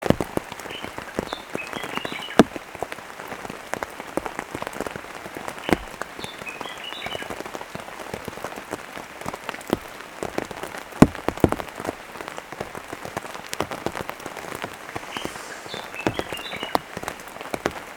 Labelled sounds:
Gray's Grasshopper Warbler (Helopsaltes fasciolatus)
- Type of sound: song
- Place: Khasanskiy rayon, Primorskiy kray, Russian Federation
- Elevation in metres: 0
- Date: 2015-05-26 04:30